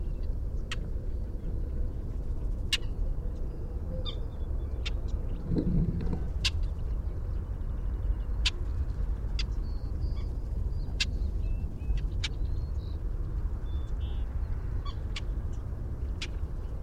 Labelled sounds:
Brewer's Blackbird (Euphagus cyanocephalus)
- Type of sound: flight call
- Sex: female
- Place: Ciénegas del Lerma, México, Mexico
- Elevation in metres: 2600
- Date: 2015-11-15 09:30